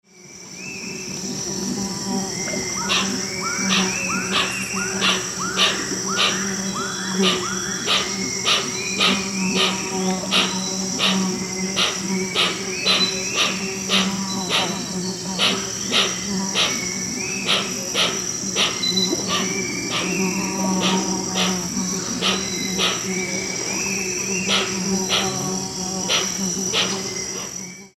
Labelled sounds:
Hoatzin (Opisthocomus hoazin)
- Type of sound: call
- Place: Orellana: Laguna Añangu ('Napo Wildlife Center'), s-bank Río Napo, Ecuador
- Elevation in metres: 230
- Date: 1995-12-13 7:20